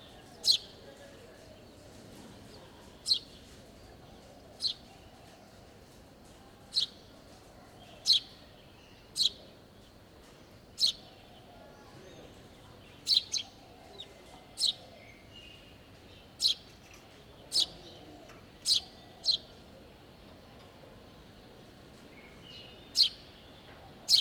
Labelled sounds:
Eurasian Tree Sparrow (Passer montanus)
- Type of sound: call